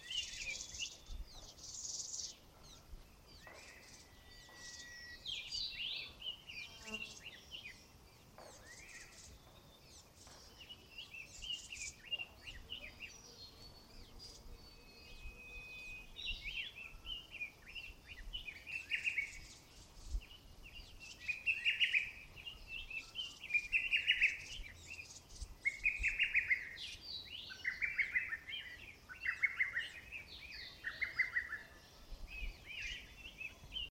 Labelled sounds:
Lesser Cuckoo (Cuculus poliocephalus)